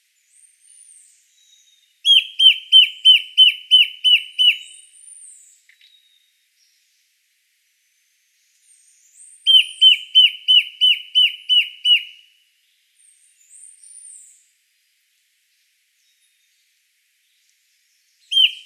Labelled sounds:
Zeledon's Antbird (Percnostola zeledoni)
- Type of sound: song
- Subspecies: berlepschi
- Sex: male
- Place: Un Poco del Choco, Pichincha, Ecuador
- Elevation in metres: 900
- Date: 2014-11-27 08:30